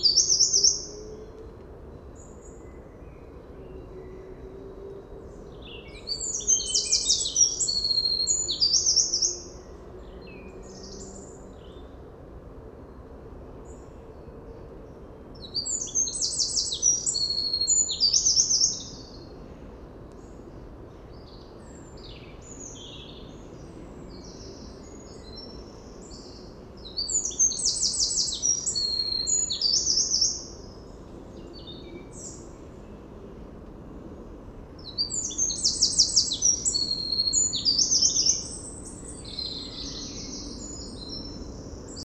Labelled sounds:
Eurasian Wren (Troglodytes troglodytes)
- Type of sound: song